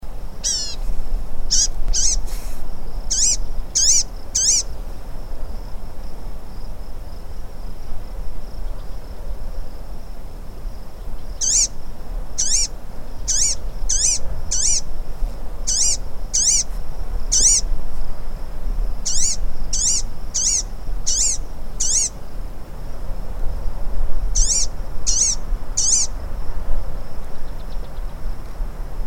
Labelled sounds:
Blue-grey Gnatcatcher (Polioptila caerulea)
- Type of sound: call
- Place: FR375, Manti-La Sal National Forest (near Paradox), Montrose County, Colorado, United States
- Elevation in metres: 2200
- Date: 2014-05-19 16:17
- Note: Whiny call notes from bird near nest. Bird only 3-4m from mic. Wind noise filtered below 100Hz